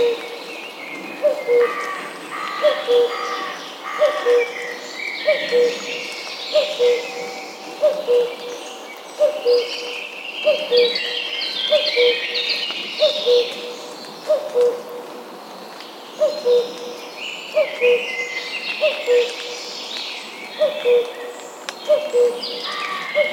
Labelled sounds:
Common Cuckoo (Cuculus canorus)
- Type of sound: song